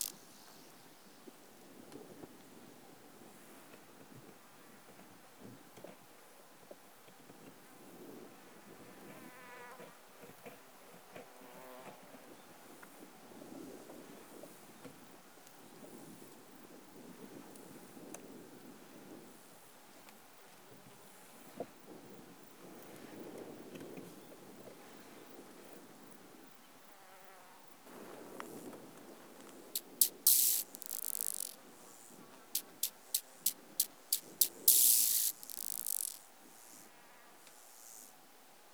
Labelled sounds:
Iberian Banded Grasshopper (Arcyptera tornosi)
- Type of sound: calling song